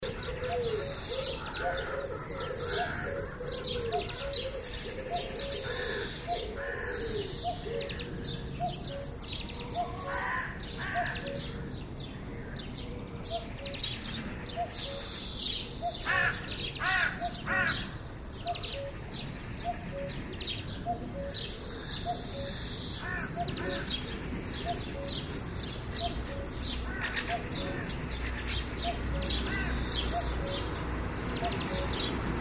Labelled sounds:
Common Cuckoo (Cuculus canorus)
- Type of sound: song
- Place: Lampertheim, Hessen, Germany
- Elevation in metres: 90
- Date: 2011-05-29 07:29